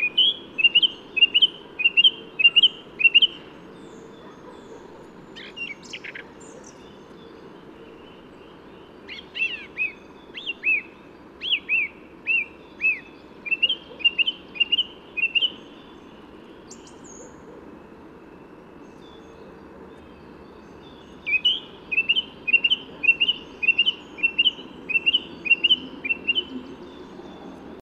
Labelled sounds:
Song Thrush (Turdus philomelos)
- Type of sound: song